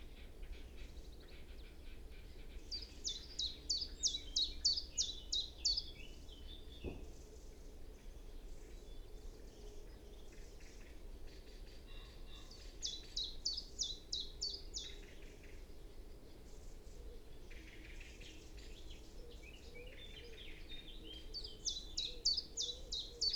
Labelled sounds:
Common Chiffchaff (Phylloscopus collybita)
- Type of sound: song